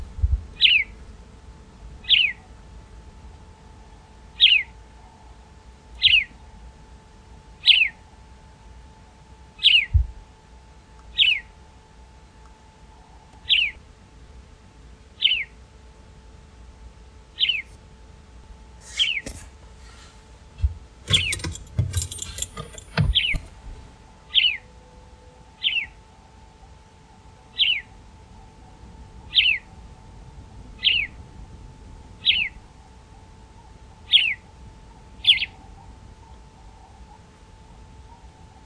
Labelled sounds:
Great Sparrow (Passer motitensis)
- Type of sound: song
- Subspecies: subsolanus
- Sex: male
- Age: adult
- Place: West of Libangeni, Gauteng, South Africa
- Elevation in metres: 950
- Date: 2020-08-30 11:00